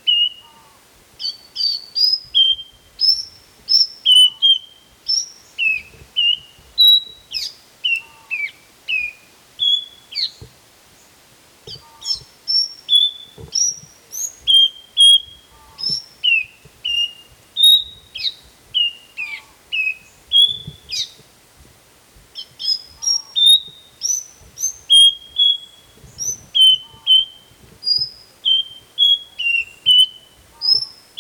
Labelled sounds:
Northern Nightingale-Wren (Microcerculus philomela)
- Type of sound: song